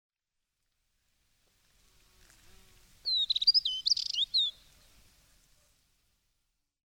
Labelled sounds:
Spectacled Warbler (Curruca conspicillata)
- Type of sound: song
- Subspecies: orbitalis
- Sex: male
- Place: Ponta do Pargo, Madeira, Madeira, Portugal
- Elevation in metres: 320
- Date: 2018-06-05 11:00